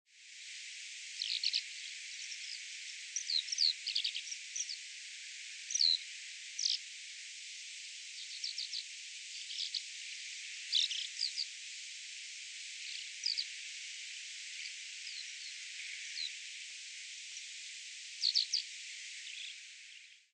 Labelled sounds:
Eurasian Skylark (Alauda arvensis)
- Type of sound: call, flight call
- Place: Ocean at Canora (near North Saanich), Capital, British Columbia, Canada
- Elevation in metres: 20
- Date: 2013-02-08 10:00